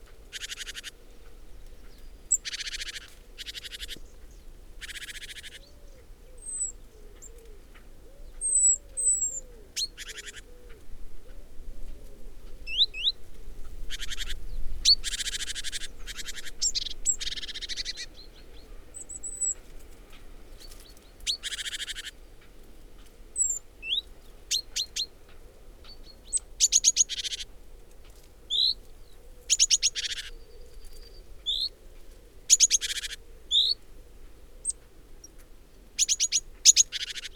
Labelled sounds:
Great Tit (Parus major)
- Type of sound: call